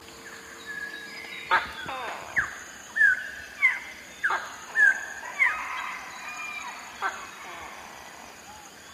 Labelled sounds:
Helmeted Friarbird (Philemon buceroides)
- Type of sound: song
- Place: Laivai, Lautem, East Timor
- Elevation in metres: 60
- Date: 2004-11-06 06:00